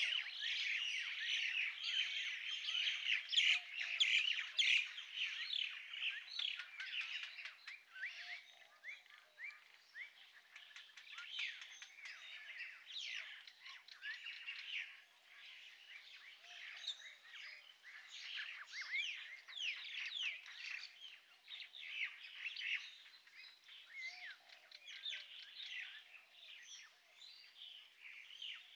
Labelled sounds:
Crested Myna (Acridotheres cristatellus)